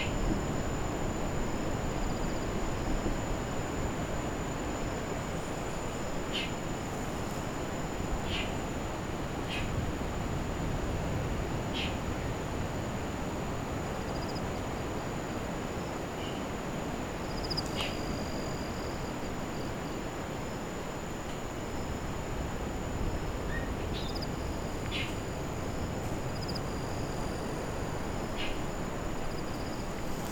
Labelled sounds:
Cook Reed Warbler (Acrocephalus kerearako)